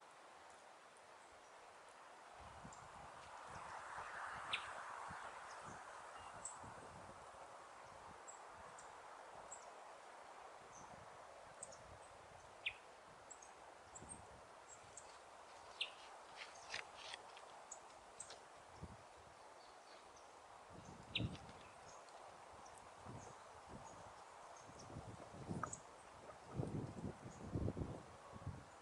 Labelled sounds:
Hepatic Tanager (Piranga hepatica)
- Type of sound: call
- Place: Chalatenango, El Salvador
- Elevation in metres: 1000
- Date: 2013-01-05 08:00